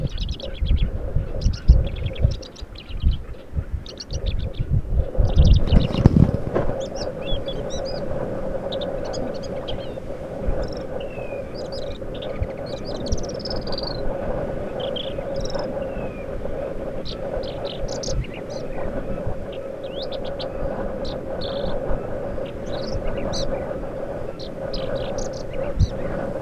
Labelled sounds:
Melodious Lark (Mirafra cheniana)
- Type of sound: call, imitation
- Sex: male
- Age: adult
- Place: Grootvlei grasslands, Dewetsdorp rd, Bloemfontein, Free State, South Africa
- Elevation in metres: 1400
- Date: 2023-11-25 07:00
- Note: display by havering in flight. Imitates various species